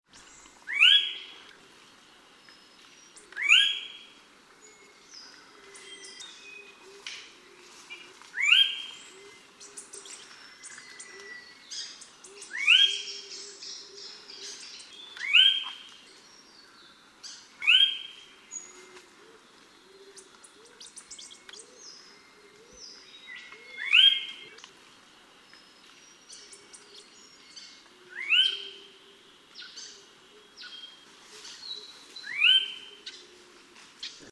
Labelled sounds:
Modest Tiger Parrot (Psittacella modesta)
- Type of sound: call
- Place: Arfak Mountains, Vogelkop, Papua, Indonesia
- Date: 2009-07-31